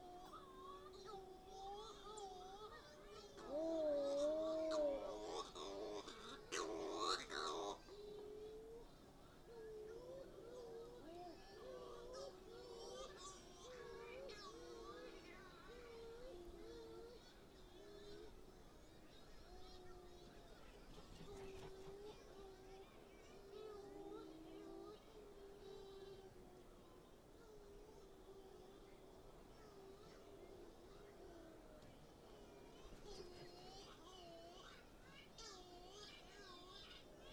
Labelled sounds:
Scopoli's Shearwater (Calonectris diomedea)